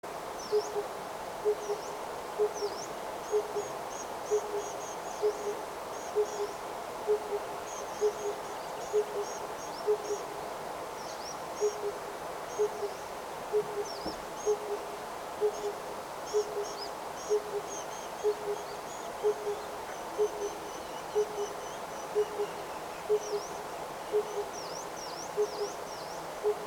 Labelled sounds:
Yellow-browed Warbler (Phylloscopus inornatus)
- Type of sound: begging call
- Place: Momskiy Natsional'nyy Ulus, Sakha Republic, Russian Federation
- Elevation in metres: 420
- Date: 2021-06-18 09:30